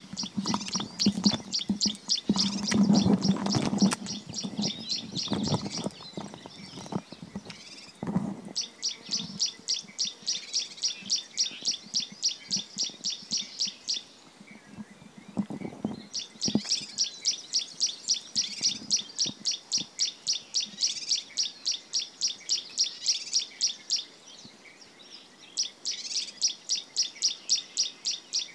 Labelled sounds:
Tawny-flanked Prinia (Prinia subflava)
- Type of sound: call
- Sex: male
- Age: adult
- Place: Ebeneser dam area, Haernertsburg, Limpopo, South Africa
- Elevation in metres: 1300
- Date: 2022-11-12 13:00